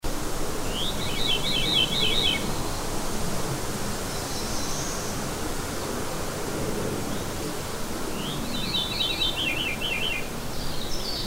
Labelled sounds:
Veery (Catharus fuscescens)
- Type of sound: song
- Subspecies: fuscescens
- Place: Cherohala Skyway, Huckleberry Knob, Nantahala National Forest, North Carolina, United States
- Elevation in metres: 1700
- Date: 2009-06-15
- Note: Doubled up song